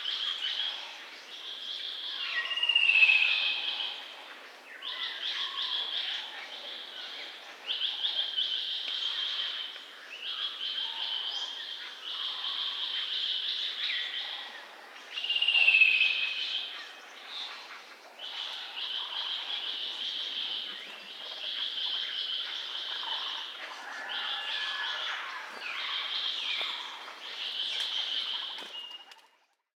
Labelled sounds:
Australian Logrunner (Orthonyx temminckii)
- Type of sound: song